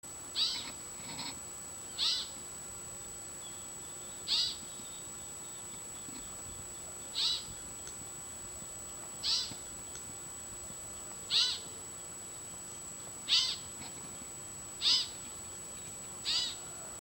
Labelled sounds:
Golden-winged Cacique (Cacicus chrysopterus)
- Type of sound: call
- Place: Hidráulica - Capão do Leão, Rio Grande do Sul, Brazil
- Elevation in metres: 30
- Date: 2007-06-17 12:28